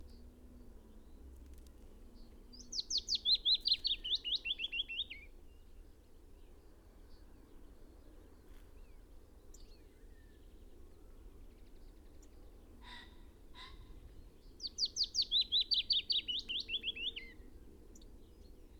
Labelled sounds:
Willow Warbler (Phylloscopus trochilus)
- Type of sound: song
- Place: Ryedale District (near West Lutton), North Yorkshire, England, United Kingdom
- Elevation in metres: 100
- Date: 2017-04-19 06:50